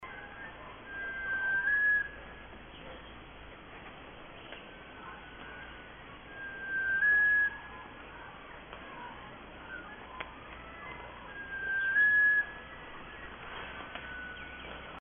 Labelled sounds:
Sunbittern (Eurypyga helias)
- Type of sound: call
- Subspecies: helias
- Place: Finca San Jorge, Morelia/Caquetá, Colombia
- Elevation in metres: 240
- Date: 2021-03-06 12:00